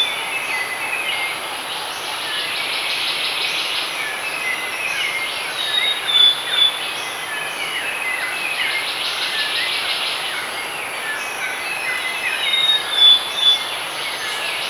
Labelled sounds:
Swynnerton's Robin (Swynnertonia swynnertoni)
- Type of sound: song